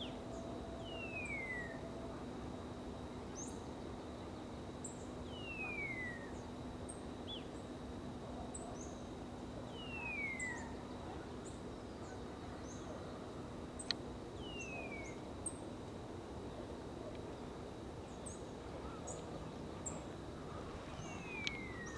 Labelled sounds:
Black-winged Saltator (Saltator atripennis)
- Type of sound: song